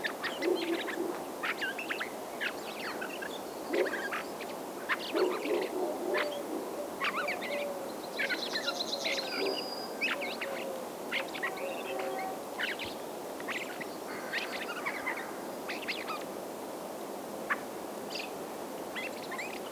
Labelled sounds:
Fieldfare (Turdus pilaris)
- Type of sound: song